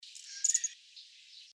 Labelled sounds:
Broad-billed Hummingbird (Cynanthus latirostris)
- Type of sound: call
- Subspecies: magicus
- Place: Alamos, Sonora, Mexico
- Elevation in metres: 300
- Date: 2018-05-14 13:47
- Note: one high-pitched interaction call; near feeders